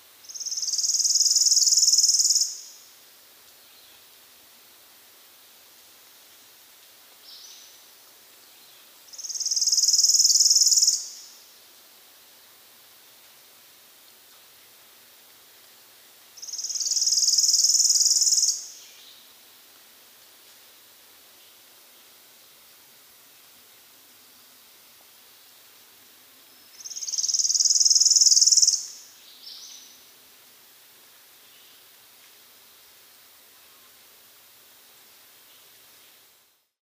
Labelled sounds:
Worm-eating Warbler (Helmitheros vermivorum)